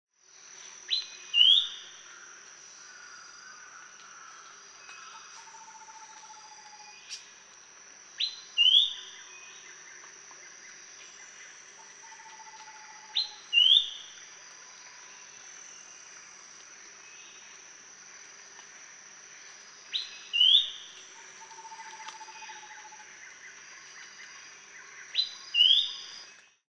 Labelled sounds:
Horsfield's Babbler (Malacocincla sepiaria)
- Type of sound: song
- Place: Kawag Danum, Sabah, Borneo, Malaysia
- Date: 2017-02-15 07:00